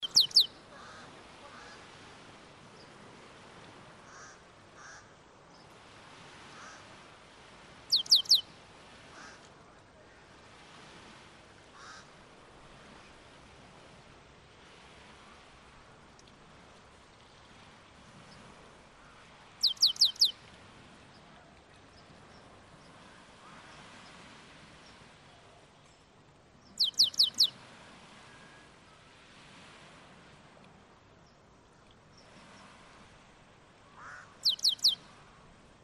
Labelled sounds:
African Pied Wagtail (Motacilla aguimp)
- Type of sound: song
- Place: Bujumbura, Buterere, Bujumbura Mairie, Burundi
- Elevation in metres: 800
- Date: 2013-04-15 07:00
- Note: Lake Tanganyika waves in background